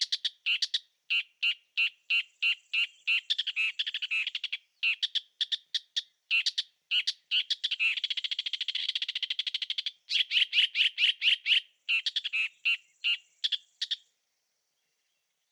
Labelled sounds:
Thick-billed Warbler (Arundinax aedon)
- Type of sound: song